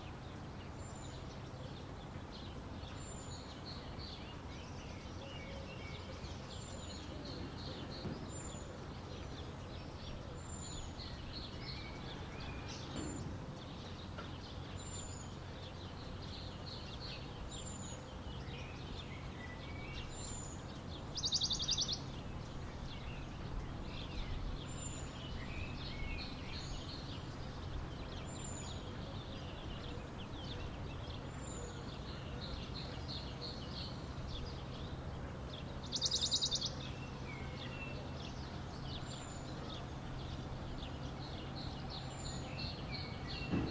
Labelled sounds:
Western Bonelli's Warbler (Phylloscopus bonelli)
- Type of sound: song